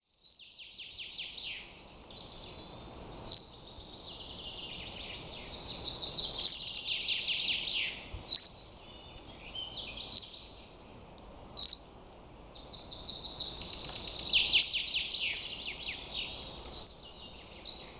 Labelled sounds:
Common Chaffinch (Fringilla coelebs)
- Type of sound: song
- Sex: male
- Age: adult
- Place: Corigliano-Rossano, Province of Cosenza, Calabria, Italy
- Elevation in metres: 900
- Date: 2023-06-19 11:58